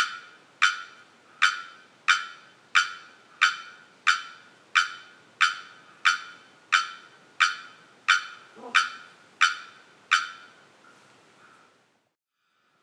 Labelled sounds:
Bearded Bellbird (Procnias averano)
- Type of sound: song